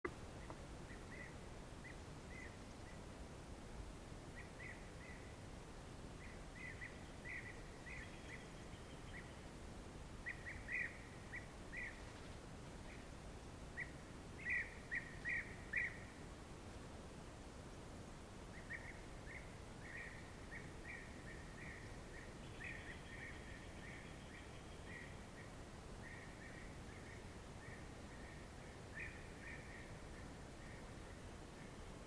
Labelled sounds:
European Bee-eater (Merops apiaster)
- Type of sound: flight call
- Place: dehesa tornero, coria del río, sevilla, andalucía, Spain
- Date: 2015-06-24